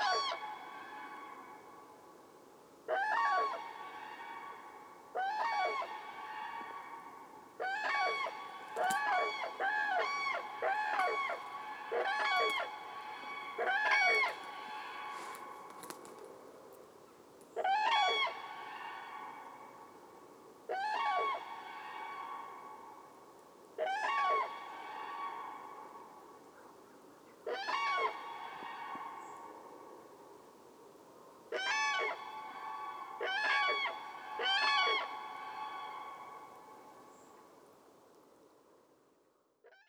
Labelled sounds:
Common Crane (Grus grus)
- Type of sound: call